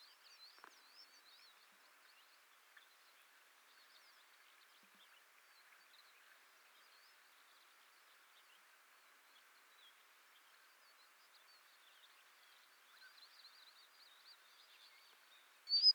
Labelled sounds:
Rosy Pipit (Anthus roseatus)
- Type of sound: song